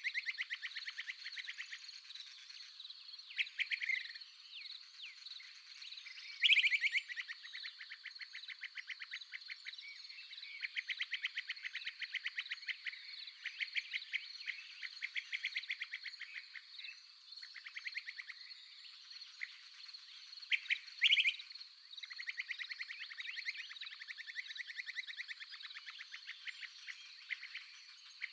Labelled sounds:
Brown-crested Flycatcher (Myiarchus tyrannulus)
- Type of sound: call